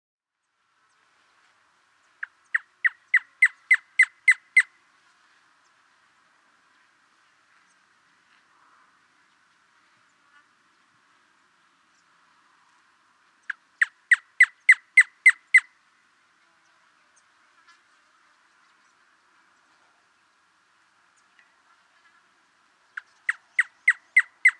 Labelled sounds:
Sandy Gallito (Teledromas fuscus)
- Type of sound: song
- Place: West of Amaicha del Valle, Tucuman, Argentina
- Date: 2013-10-13 13:00